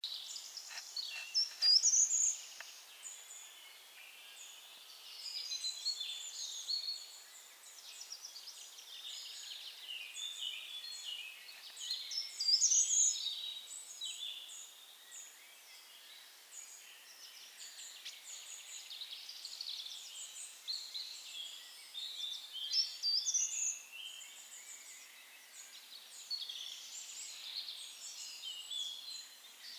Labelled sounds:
Short-toed Treecreeper (Certhia brachydactyla)
- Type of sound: song
- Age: adult
- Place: Forest between Dünnwald, Schlebusch and Schildgen, Germany
- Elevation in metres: 80
- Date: 2021-05-06 12:58